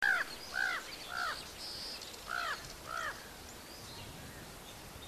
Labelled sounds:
Fan-tailed Raven (Corvus rhipidurus)
- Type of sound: Call
- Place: Wabe Shabelle Hotel, Langano, Ethiopia
- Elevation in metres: 1666
- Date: 2010-02-27